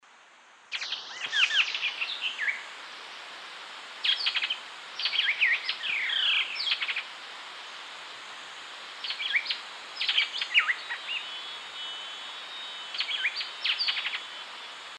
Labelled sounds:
Golden-winged Cacique (Cacicus chrysopterus)
- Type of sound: song
- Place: Estação Ecológica de Bananal, Bananal, São Paulo, Brazil
- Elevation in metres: 1350
- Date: 1995-03-18 13:20
- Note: DCB 070-5